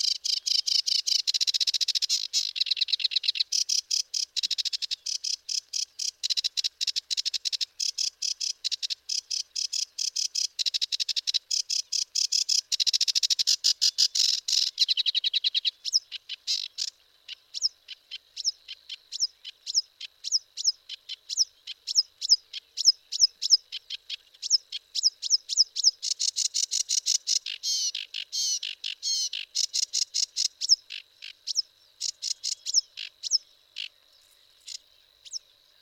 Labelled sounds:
Sedge Warbler (Acrocephalus schoenobaenus)
- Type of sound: song